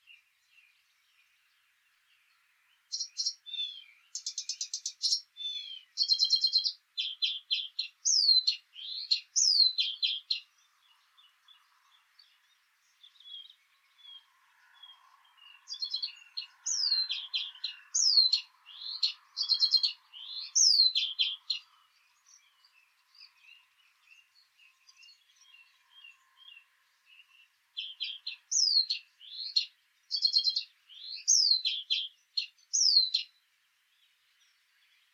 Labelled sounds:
Blyth's Reed Warbler (Acrocephalus dumetorum)
- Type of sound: song